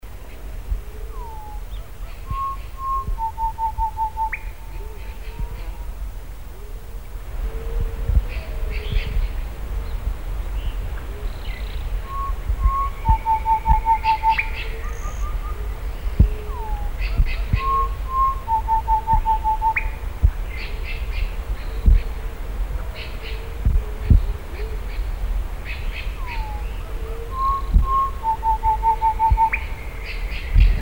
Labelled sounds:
Rufous-and-white Wren (Thryophilus rufalbus)
- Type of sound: song
- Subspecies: cumanensis
- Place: Reserva Los Besotes_Vereda Los Besotes (Cerro Los Besotes), municipio Valledupar, Cesar, Colombia
- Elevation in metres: 470
- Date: 2001-05-22 16:00